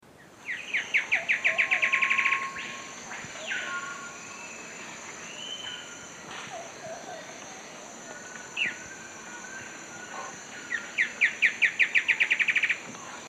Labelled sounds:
Dugand's Antwren (Herpsilochmus dugandi)
- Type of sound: song
- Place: Explornapo Lodge, Napo River, Loreto, Peru
- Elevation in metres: 120
- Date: 2004-08-13